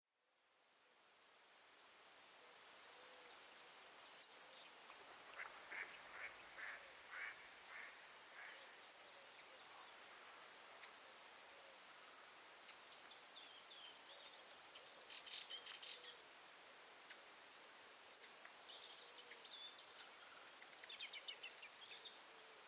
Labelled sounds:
European Robin (Erithacus rubecula)
- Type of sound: call
- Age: adult
- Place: Valle del Guadiato (near Villaviciosa de Córdoba), Córdoba, Andalucía, Spain
- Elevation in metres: 320
- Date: 2023-11-21
- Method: in the hand